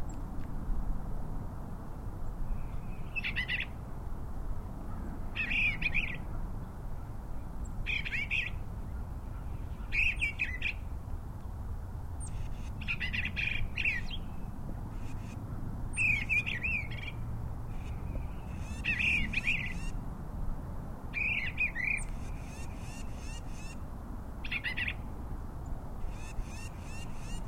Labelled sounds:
Eastern Bluebird (Sialia sialis)
- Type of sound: song